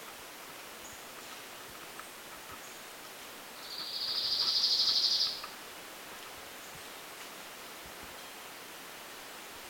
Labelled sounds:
Sikkim Treecreeper (Certhia discolor)
- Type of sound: song
- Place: Sundarview, Eaglenest Wildlife Sanctuary, Arunachal Pradesh, India
- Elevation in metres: 2400
- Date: 2017-03-06 07:10